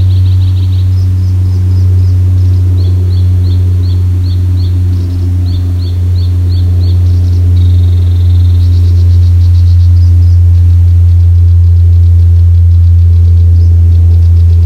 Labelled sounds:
Sedge Warbler (Acrocephalus schoenobaenus)
- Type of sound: song